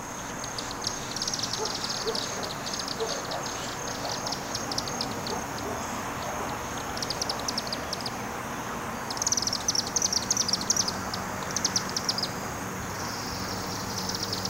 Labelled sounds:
Chimney Swift (Chaetura pelagica)
- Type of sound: call